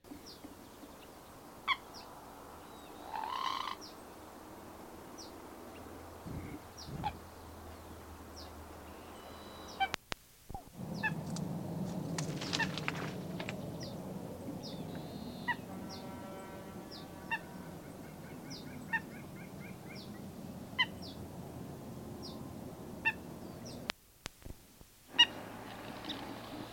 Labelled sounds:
Common Gallinule (Gallinula galeata)
- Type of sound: call
- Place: Cundinamarca, Bogotá D.C., Parque La Florida, Colombia
- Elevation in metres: 2600
- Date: 1994-01-22